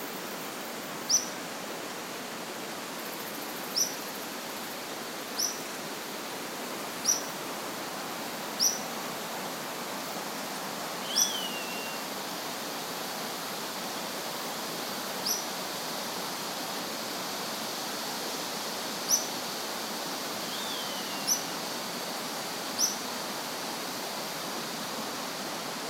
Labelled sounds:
Yellow-olive Flatbill (Tolmomyias sulphurescens)
- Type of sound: call